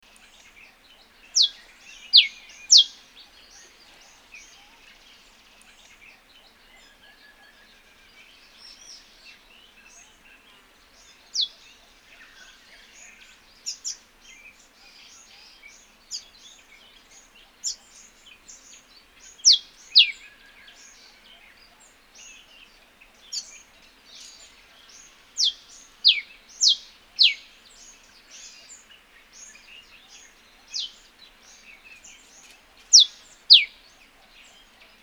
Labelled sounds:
Tacazze Sunbird (Nectarinia tacazze)
- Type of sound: call
- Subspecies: tacazze
- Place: Harenna Forest, Ethiopia
- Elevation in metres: 2100
- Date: 2015-01-02 10:50
- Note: calls from a male bird perched fairly high in a tall tree in brushy secondary forest along a road